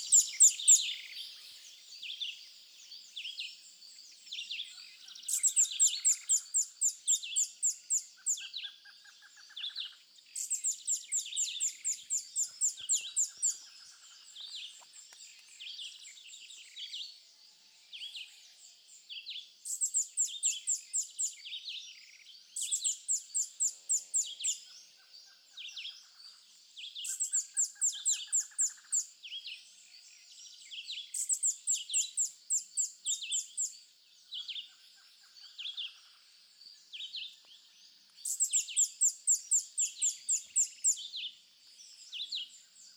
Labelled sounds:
White-chinned Sapphire (Chlorestes cyanus)
- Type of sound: song